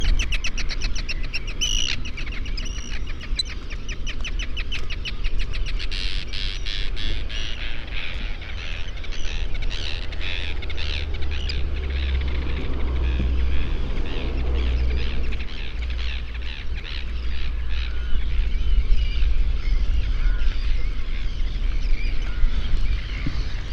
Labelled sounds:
Arctic Tern (Sterna paradisaea)
- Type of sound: flight call
- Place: Ireland (near Tacumshane), Wexford, County Wexford, Ireland
- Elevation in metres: 0
- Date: 2021-05-25 13:00